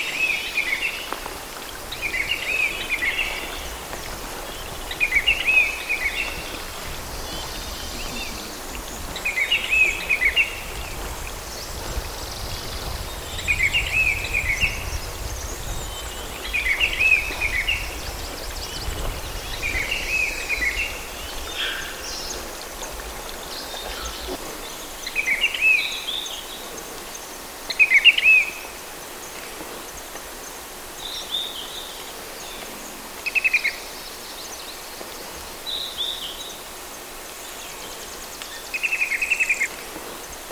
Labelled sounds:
Collared Grosbeak (Mycerobas affinis)
- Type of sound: call